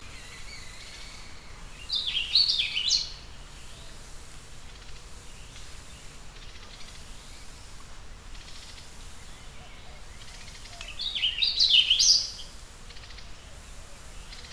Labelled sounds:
Warbling Vireo (Vireo gilvus)
- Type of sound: song
- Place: Cerro de San Juan, Nayarit, Mexico
- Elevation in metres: 1000
- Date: 2002-04-06 10:00
- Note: ID certainty 90%. (Archiv. tape 147 side B track 9 seq. A)